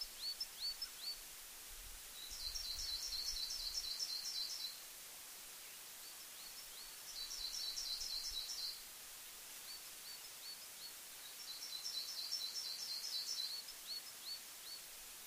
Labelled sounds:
Coal Tit (Periparus ater)